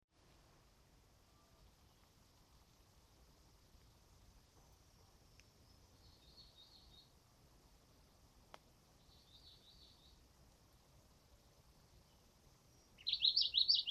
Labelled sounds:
Rufous-throated Wren-Babbler (Spelaeornis caudatus)
- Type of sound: call
- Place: Lava, Darjeeling, West Bengal, India
- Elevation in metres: 2000
- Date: 2016-03-07 08:00